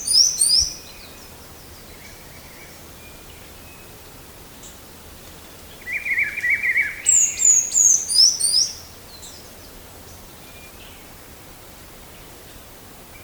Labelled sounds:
Chestnut-headed Tanager (Thlypopsis pyrrhocoma)
- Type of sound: song